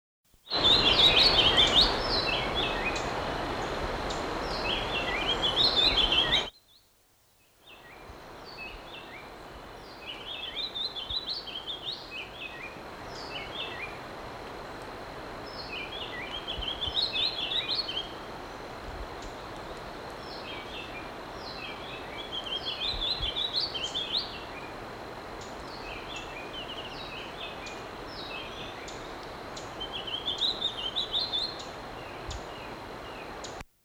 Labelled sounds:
Brown-capped Vireo (Vireo leucophrys)
- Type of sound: song
- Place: La Suiza (SFF Otun/Quimbaya), corregimiento La Florida, Pereira, Risaralda, Colombia
- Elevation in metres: 1700
- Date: 1999-03-20 06:22